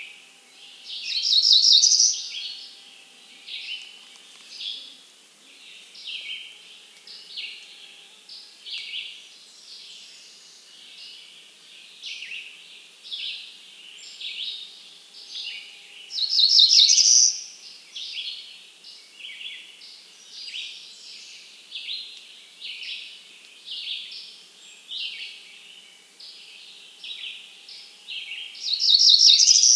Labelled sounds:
Cerulean Warbler (Setophaga cerulea)
- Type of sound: song